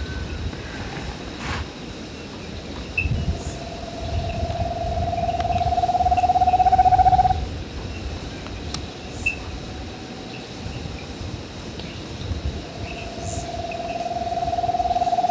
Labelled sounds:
Undulated Antpitta (Grallaria squamigera)
- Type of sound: song